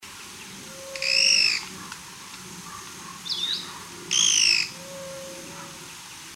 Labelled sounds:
Pale-eyed Pygmy Tyrant (Atalotriccus pilaris)
- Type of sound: song
- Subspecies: griseiceps
- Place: Finca La Pradera, Parroquia Remolinos, Municipio Puerto Lopez, Meta, Colombia
- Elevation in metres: 400
- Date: 2000-04-17